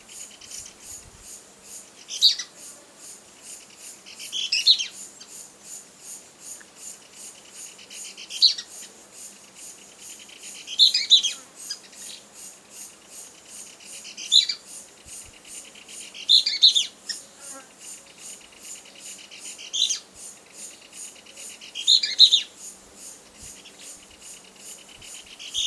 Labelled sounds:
Mouse-colored Tyrannulet (Phaeomyias murina)
- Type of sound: song